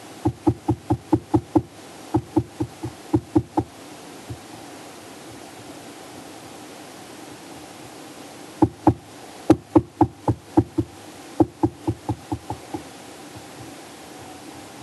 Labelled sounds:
Black Woodpecker (Dryocopus martius)
- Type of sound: drumming